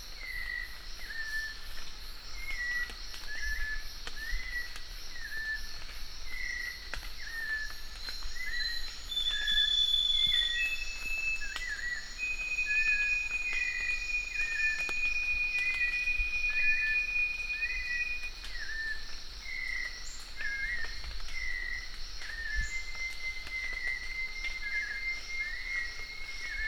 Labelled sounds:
White-necked Thrush (Turdus albicollis)